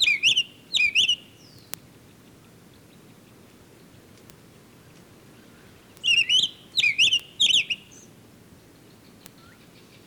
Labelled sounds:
Plumbeous-backed Thrush (Turdus reevei)
- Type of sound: song